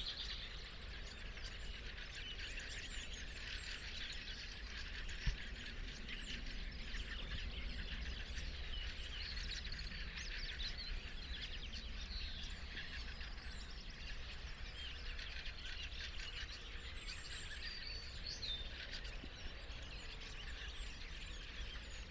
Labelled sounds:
Fieldfare (Turdus pilaris)
- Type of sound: call